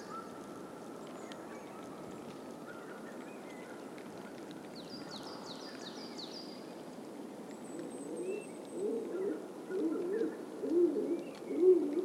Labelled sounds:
Stock Dove (Columba oenas)